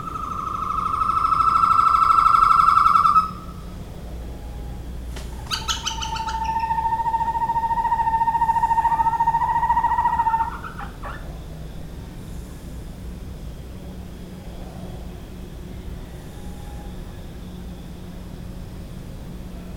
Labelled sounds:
Asian Barred Owlet (Glaucidium cuculoides)
- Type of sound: song